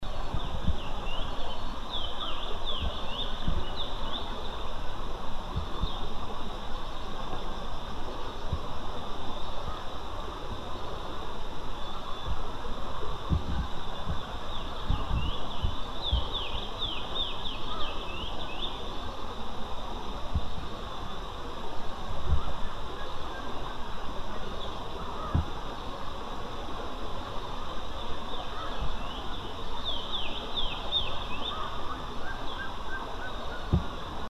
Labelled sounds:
Chestnut-bellied Seed Finch (Sporophila angolensis)
- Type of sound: song
- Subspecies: angolensis
- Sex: male
- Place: Inocência, Mato Grosso do Sul, Brazil
- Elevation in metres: 500
- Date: 2012-01-12 06:30
- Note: FNJV 29899 - Casa da Floresta